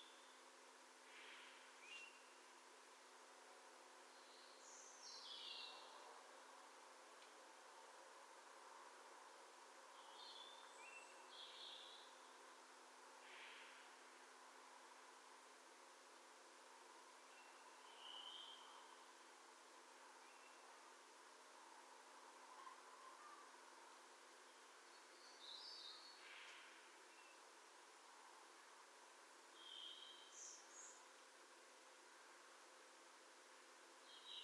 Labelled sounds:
Eurasian Stone-curlew (Burhinus oedicnemus)
- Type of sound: nocturnal flight call